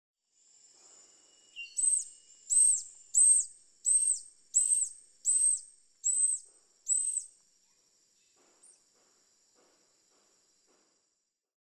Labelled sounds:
Brown Barbet (Caloramphus fuliginosus)
- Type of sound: song
- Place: Rainforest Discovery Center, Sepilok, Sabah, Borneo, Malaysia
- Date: 2017-02-10 10:30